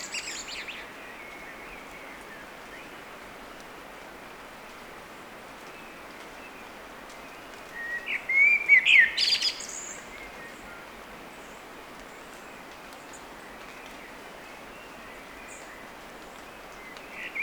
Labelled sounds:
Common Blackbird (Turdus merula)
- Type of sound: song